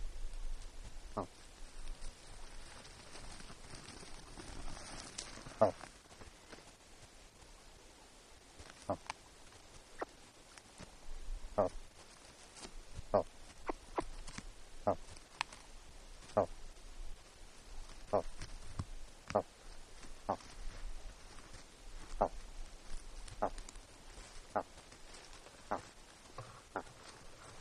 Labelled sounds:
Willow Ptarmigan (Lagopus lagopus)
- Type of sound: call